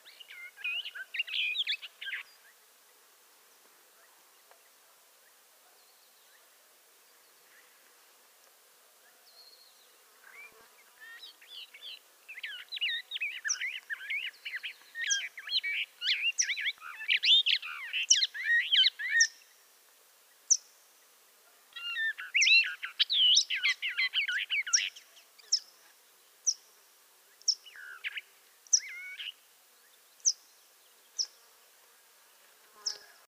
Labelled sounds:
Grey Thrasher (Toxostoma cinereum)
- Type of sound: song